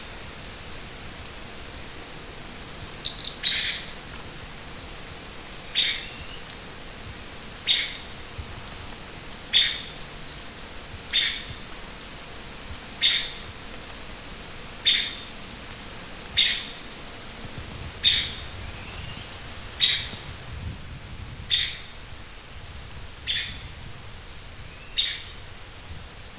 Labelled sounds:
White-spotted Woodpecker (Veniliornis spilogaster)
- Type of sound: call
- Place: Serra da Graciosa, Paraná, Brazil
- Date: 2004-08-08 08:30
- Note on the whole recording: ID certainty 100%. (Archiv. tape 333 side A track 19 seq. A)